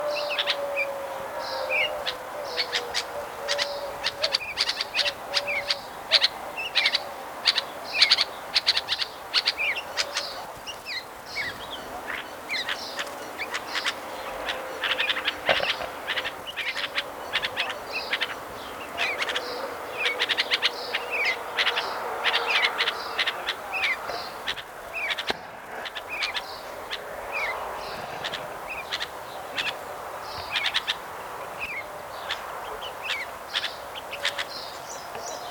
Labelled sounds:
White-spectacled Bulbul (Pycnonotus xanthopygos)
- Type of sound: call
- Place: HaArava Region (near Eilat), Be'er Sheva, South District, Israel
- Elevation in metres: 10
- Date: 2016-04-12 09:07